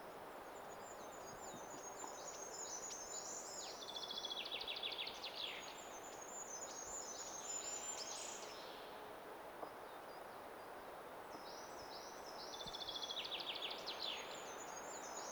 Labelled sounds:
Goldcrest (Regulus regulus)
- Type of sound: song, noise makes by wings
- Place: Gmina Bliżyn (near Bliżyn), Skarżysko County, Świętokrzyskie Voivodeship, Poland
- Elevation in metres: 260
- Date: 2022-04-22 09:00